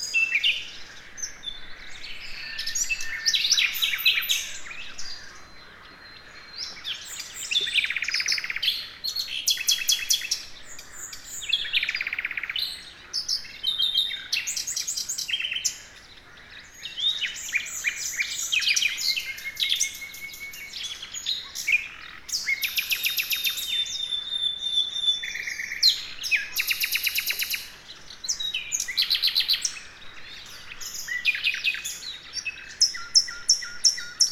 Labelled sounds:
Common Nightingale (Luscinia megarhynchos)
- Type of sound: song